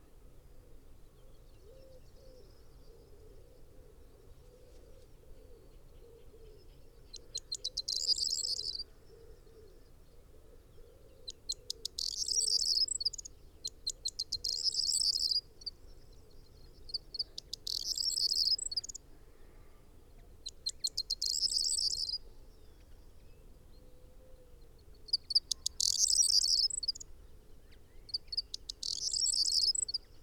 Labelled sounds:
Corn Bunting (Emberiza calandra)